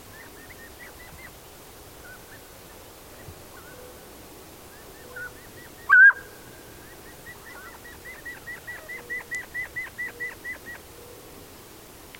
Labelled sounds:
Mountain Quail (Oreortyx pictus)
- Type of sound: call